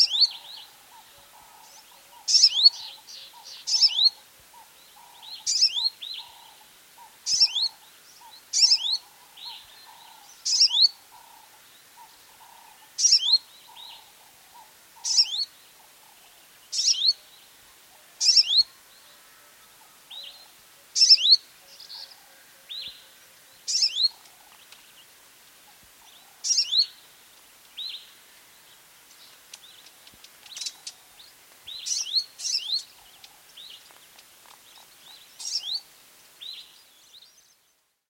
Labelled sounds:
Collared Sunbird (Hedydipna collaris)